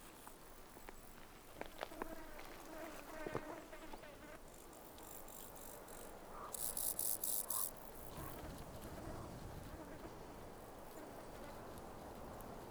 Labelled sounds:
Nymph-like Grasshopper (Chorthippus pulloides)
- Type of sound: calling song